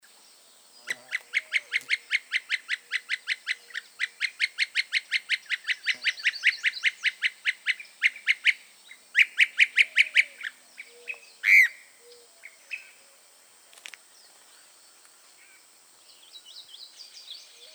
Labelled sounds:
Brown-crested Flycatcher (Myiarchus tyrannulus)
- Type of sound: call, duet
- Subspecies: magister
- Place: San Bernardino National Wildlife Refuge, Cochise County, Arizona, United States
- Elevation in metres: 1100
- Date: 2012-07-31 07:29
- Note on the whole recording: calls and interactive duets